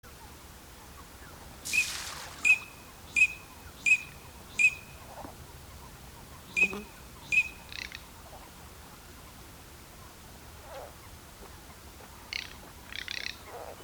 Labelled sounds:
Eurasian Teal (Anas crecca)
- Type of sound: flight call
- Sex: male
- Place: Priyutnoye, Priyutnenskiy rayon, Respublika Kalmykiya, Russian Federation
- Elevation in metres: 20
- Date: 2017-04-14 02:30